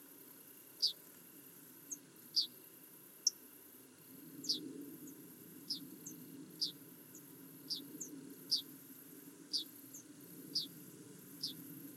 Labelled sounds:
Yellowhammer (Emberiza citrinella)
- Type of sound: call
- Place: Saint-Lucien, Yvelines, Île-de-France, France
- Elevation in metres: 150
- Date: 2021-08-23 19:30